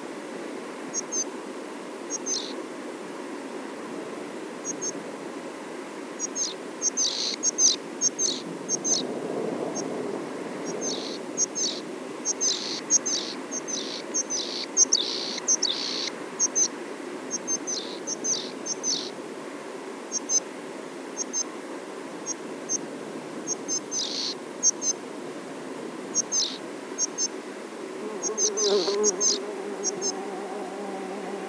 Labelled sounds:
Rock Wren (Salpinctes obsoletus)
- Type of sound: call